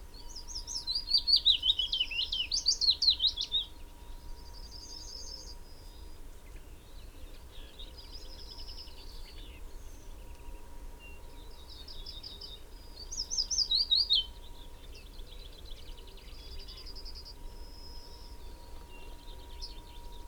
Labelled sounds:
Willow Warbler (Phylloscopus trochilus)
- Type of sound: song